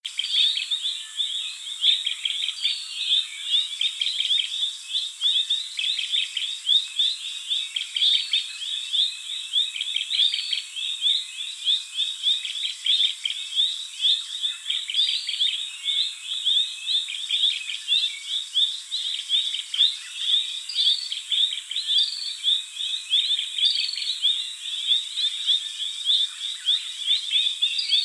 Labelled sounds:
Bar-throated Apalis (Apalis thoracica)
- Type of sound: song
- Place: Chervemba-area_unspecified_meters, Ndundulu Forest, Udzungwa Mts, Tanzania
- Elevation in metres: 2130
- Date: 1991-12-03 06:01
- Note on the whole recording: To groups (likely pairs) answering each other. A few disturbing insects and amphibians